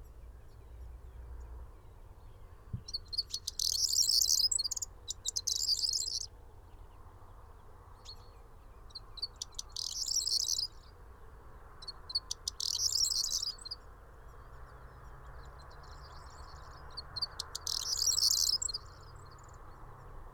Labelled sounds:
Corn Bunting (Emberiza calandra)
- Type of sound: song